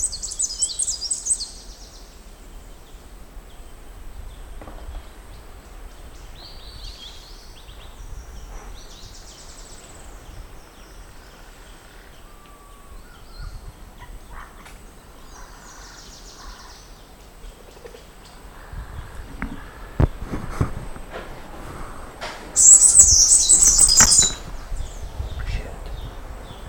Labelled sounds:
Newton's Sunbird (Anabathmis newtonii)
- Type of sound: song
- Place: Mionga, Sao Tome
- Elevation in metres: 130
- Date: 2016-08-15 07:05